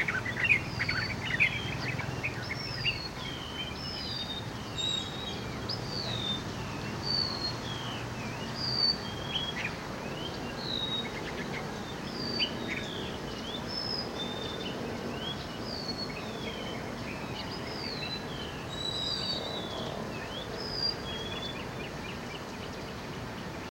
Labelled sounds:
Golden-bellied Gerygone (Gerygone sulphurea)
- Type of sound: song